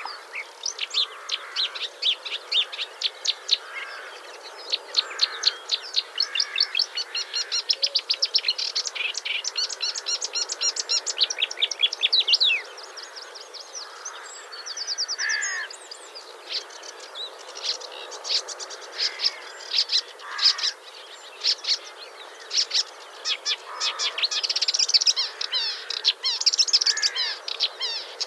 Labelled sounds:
Marsh Warbler (Acrocephalus palustris)
- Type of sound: song